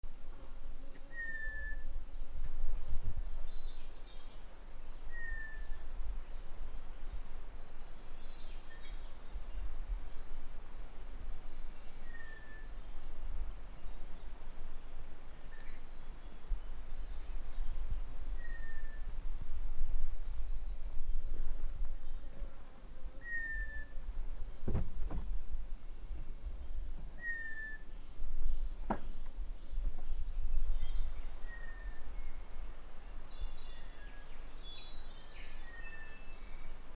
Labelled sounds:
Blue-crowned Chlorophonia (Chlorophonia occipitalis)
- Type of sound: song
- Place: above Valle Nacional km 72, Mexico
- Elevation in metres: 1280
- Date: 2007-05-30 16:00